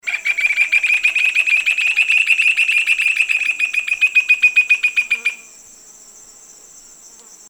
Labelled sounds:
Point-tailed Palmcreeper (Berlepschia rikeri)
- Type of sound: song
- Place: São Félix do Tocantins, Tocantins, Brazil
- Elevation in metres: 280
- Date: 2016-03-04 08:00